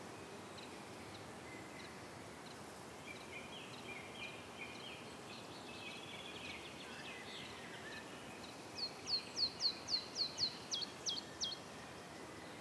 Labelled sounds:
Common Chiffchaff (Phylloscopus collybita)